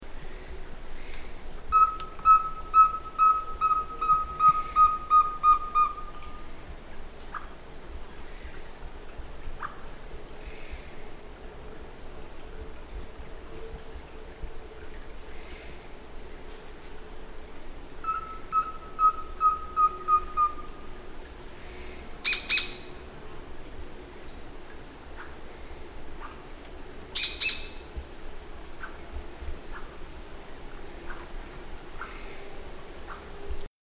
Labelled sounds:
Rusty-belted Tapaculo (Liosceles thoracicus)
- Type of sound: call, song
- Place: Comodoro, State of Mato Grosso, Brazil
- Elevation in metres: 550
- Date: 2019-03-15 10:10